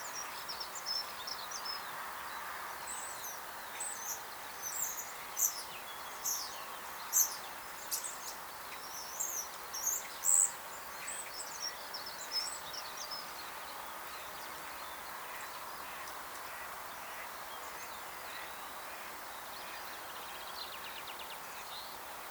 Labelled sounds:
Common Starling (Sturnus vulgaris)